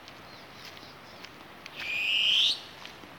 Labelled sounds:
Pacific Long-tailed Cuckoo (Urodynamis taitensis)
- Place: Kinloch, Queenstown-Lakes District, Otago, New Zealand
- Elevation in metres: 480
- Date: 2019-01-01 16:30